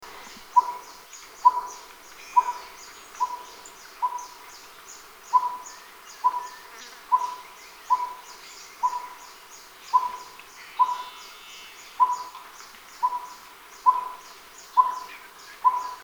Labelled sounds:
Malabar Barbet (Psilopogon malabaricus)
- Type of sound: call, song
- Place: Bhagawan Mahaveer WLS, Molem, South Goa, Goa, India
- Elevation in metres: 160
- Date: 2014-12-21 11:00